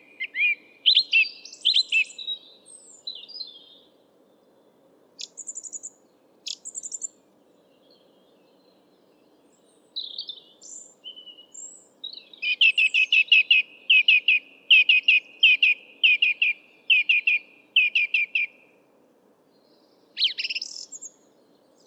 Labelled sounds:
Song Thrush (Turdus philomelos)
- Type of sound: song